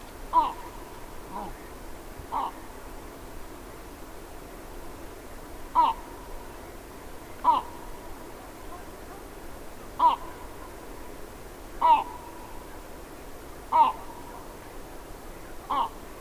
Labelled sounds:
Eurasian Bittern (Botaurus stellaris)
- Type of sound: nocturnal flight call